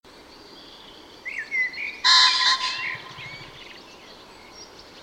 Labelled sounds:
Common Pheasant (Phasianus colchicus)
- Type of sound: song
- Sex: male
- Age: adult
- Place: Geel, Antwerpen, Vlaanderen, Belgium
- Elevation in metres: 20
- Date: 2020-05-02 20:45